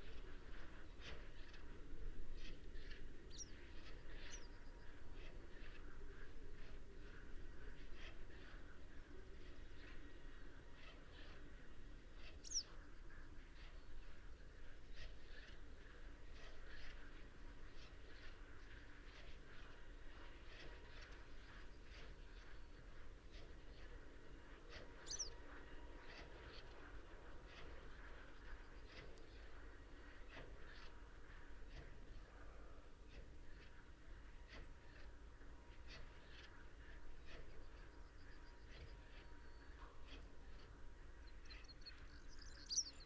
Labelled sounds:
Western Yellow Wagtail (Motacilla flava)